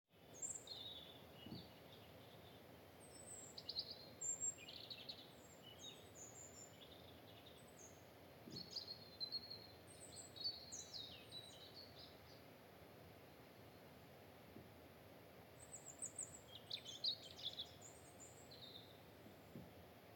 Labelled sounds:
European Robin (Erithacus rubecula)
- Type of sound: song
- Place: Casali del Manco, Province of Cosenza, Calabria, Italy
- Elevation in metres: 1400
- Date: 2024-03-16 16:44